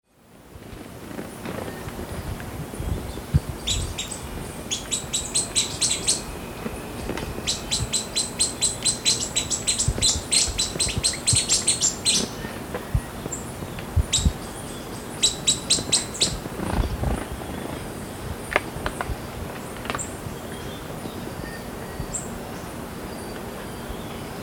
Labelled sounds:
Flavescent Flycatcher (Myiophobus flavicans)
- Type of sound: call, excited calls
- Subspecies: flavicans
- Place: Carchi: Chilma, Ecuador
- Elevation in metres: 2140
- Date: 2002-04-29 06:40